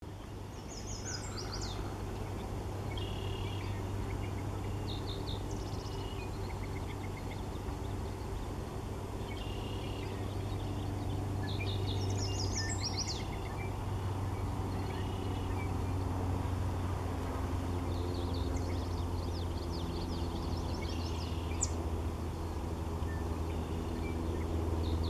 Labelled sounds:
American Yellow Warbler (Setophaga aestiva)
- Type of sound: song
- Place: Española, Rio Arriba County, New Mexico, United States
- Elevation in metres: 1700
- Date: 2016-05-25 09:00
- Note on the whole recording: I didn't see whether the bird was in the grass and weeds or the trees adjacent to a small pool